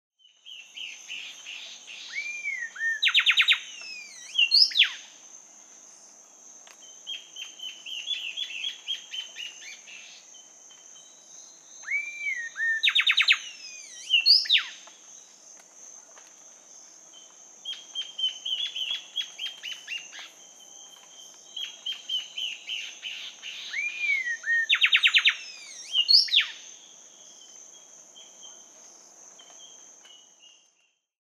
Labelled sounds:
Coraya Wren (Pheugopedius coraya)
- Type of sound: song
- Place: Manacapuru, Amazonas, Brazil
- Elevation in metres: 30
- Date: 2014-07-18 07:00